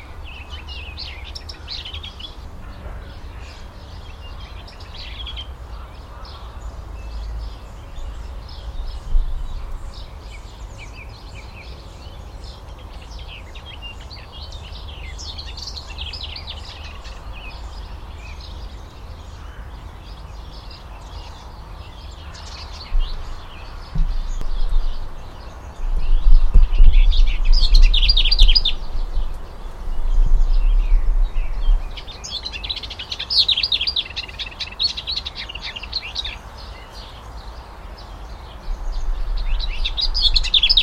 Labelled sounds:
Lesser Whitethroat (Curruca curruca)
- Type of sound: song